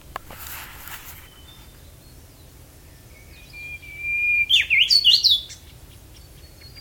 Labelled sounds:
Philippine Bush Warbler (Horornis seebohmi)
- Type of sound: song
- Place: Sto Thomas Baguio Luzon, Philippines
- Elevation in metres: 2200
- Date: 2018-03-26 06:30